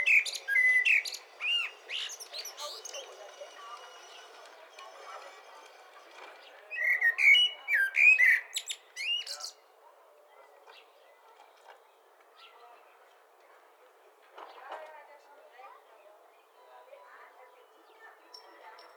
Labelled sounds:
Common Blackbird (Turdus merula)
- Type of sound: song